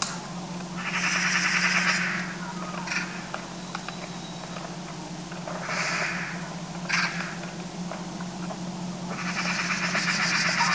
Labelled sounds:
Eurasian Magpie (Pica pica)